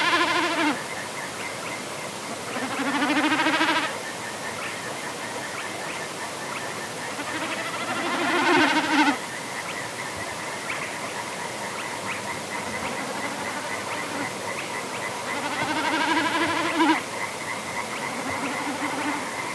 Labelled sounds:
Common Snipe (Gallinago gallinago)
- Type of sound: drumming